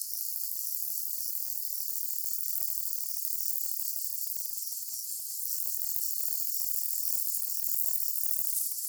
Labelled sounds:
Long-winged Conehead (Conocephalus fuscus)
- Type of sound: calling song
- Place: Arrondissement de Sartène (near Porto-Vecchio), Corse-du-Sud, Corsica, France
- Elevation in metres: 10
- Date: 2022-06-30 17:00